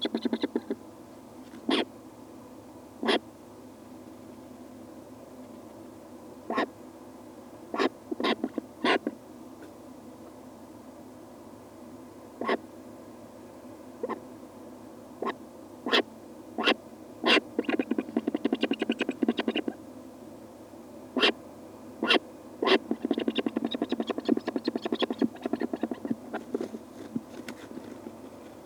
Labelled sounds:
Snow Petrel (Pagodroma nivea)
- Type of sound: call